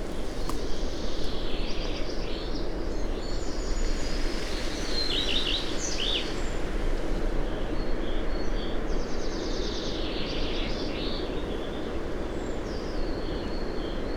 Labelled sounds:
Common Redstart (Phoenicurus phoenicurus)
- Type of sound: song